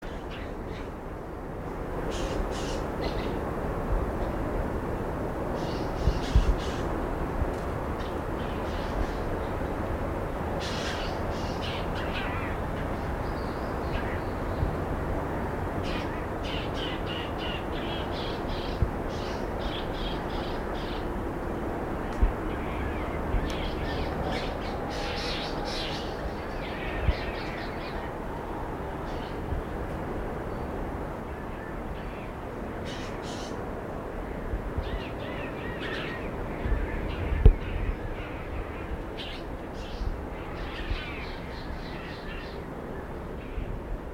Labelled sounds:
Palmchat (Dulus dominicus)
- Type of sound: call
- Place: Puerto Plata, Dominican Republic
- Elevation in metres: 60
- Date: 2015-01-22 09:00